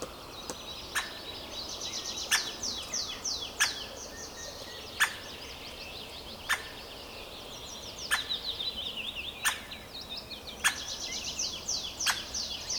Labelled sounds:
White-backed Woodpecker (Dendrocopos leucotos)
- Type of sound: call